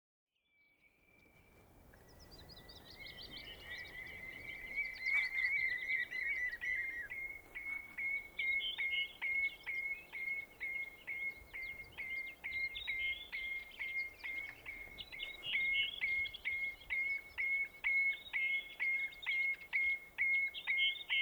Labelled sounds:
Common Redshank (Tringa totanus)
- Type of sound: call
- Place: Folldal, Hedmark, Norway
- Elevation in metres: 900
- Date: 2015-06-26 13:30